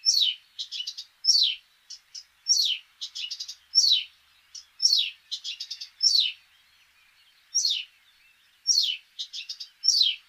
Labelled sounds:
Blyth's Reed Warbler (Acrocephalus dumetorum)
- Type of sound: song